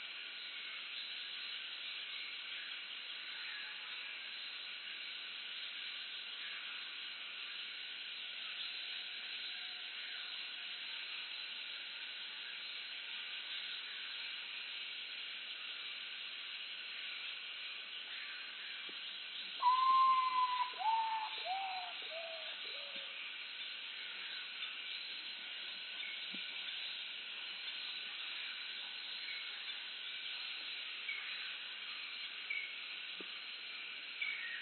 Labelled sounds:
Common Potoo (Nyctibius griseus)
- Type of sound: song